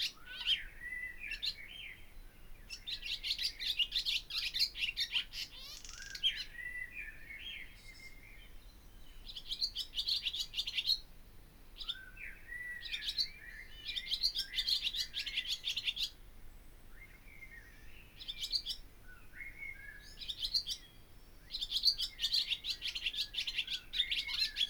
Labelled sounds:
Barn Swallow (Hirundo rustica)
- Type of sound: song